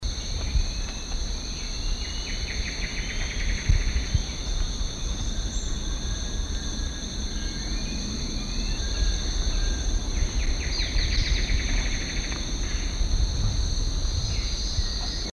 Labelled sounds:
Dugand's Antwren (Herpsilochmus dugandi)
- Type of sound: song
- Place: Orellana: 'Maxus' road km 37 (27 km SSE Pompeya), Ecuador
- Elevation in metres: 250
- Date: 1994-07-11